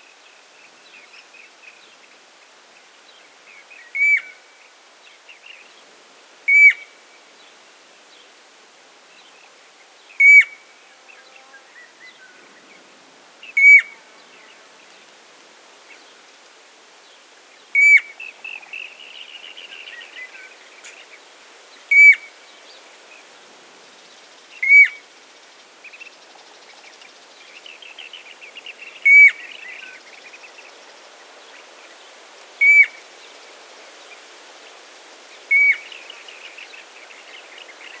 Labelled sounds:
Red-backed Kingfisher (Todiramphus pyrrhopygius)
- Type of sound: song